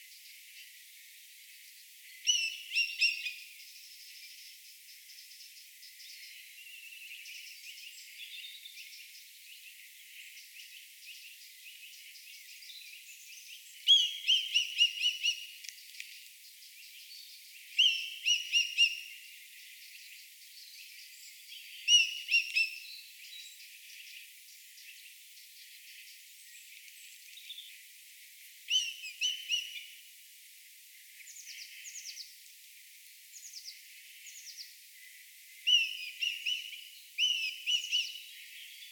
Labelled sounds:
Red Kite (Milvus milvus)